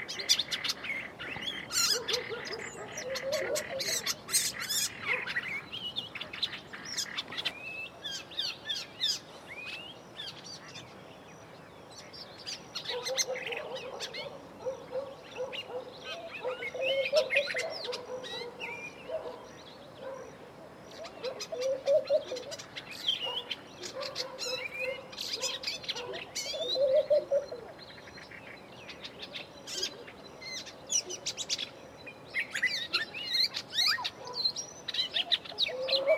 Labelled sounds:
Icterine Warbler (Hippolais icterina)
- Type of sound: song